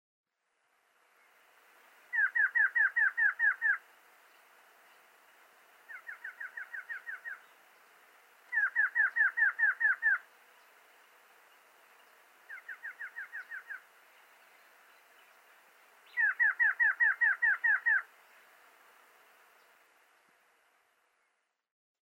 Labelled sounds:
Variable Antshrike (Thamnophilus caerulescens)
- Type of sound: song
- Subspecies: gilvigaster
- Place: Estancia El Potrero, Gualeguaychu, Entre Rios, Argentina
- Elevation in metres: 55